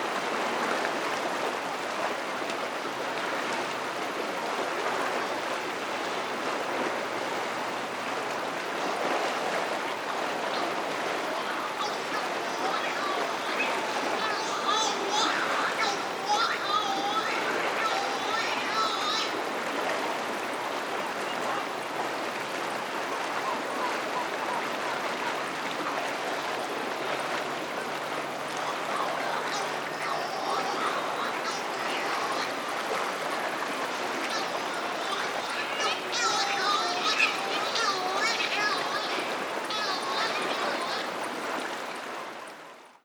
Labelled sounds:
Scopoli's Shearwater (Calonectris diomedea)
- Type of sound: flight call